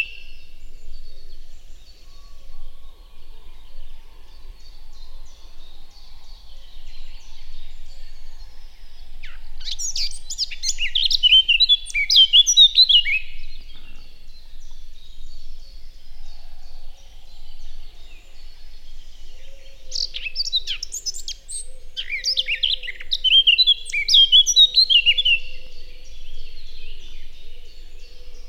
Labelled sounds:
Eurasian Blackcap (Sylvia atricapilla)
- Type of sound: song